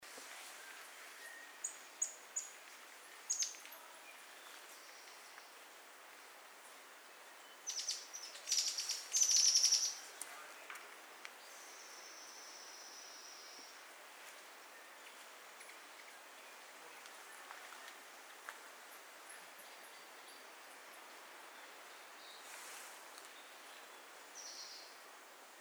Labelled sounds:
Yellowhead (Mohoua ochrocephala)
- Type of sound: call, song
- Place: Ulva Island, New Zealand
- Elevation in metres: 50
- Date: 2014-11-23 15:00
- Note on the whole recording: Natural song and calls (best starting at 1:00) from a pair 5m up in midstory of native forest. The birds vocalizing in the background include the bird that was on-mic in XC207316